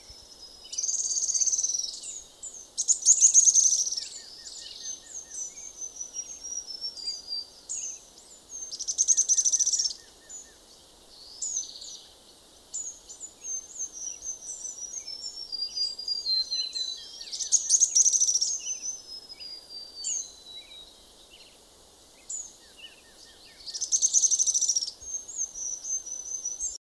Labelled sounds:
Olive Spinetail (Cranioleuca obsoleta)
- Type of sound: song